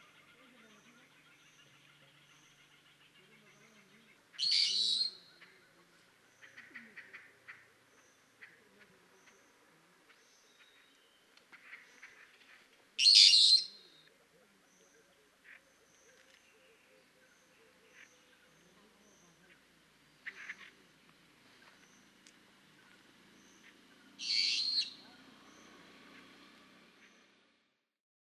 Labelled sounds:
Red-bellied Parrot (Poicephalus rufiventris)
- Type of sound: call